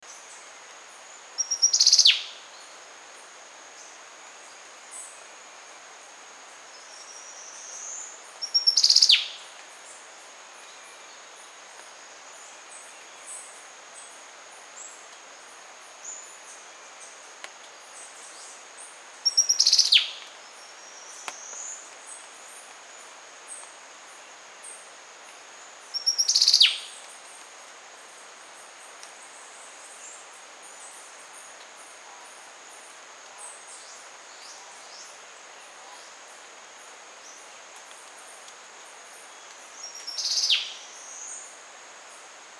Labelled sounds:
Bay Wren (Cantorchilus nigricapillus)
- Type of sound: song
- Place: Anchicayá Nature Camp, Colombia
- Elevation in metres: 850
- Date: 2018-11-18 07:30